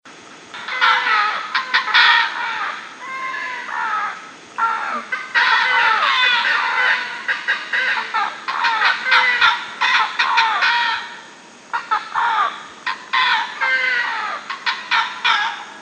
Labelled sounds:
Red-throated Caracara (Ibycter americanus)
- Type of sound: call
- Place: Rio Tapajós, Apuí, Amazonas, Brazil
- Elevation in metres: 112
- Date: 2008-03-12 12:20
- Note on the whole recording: DCB 617-5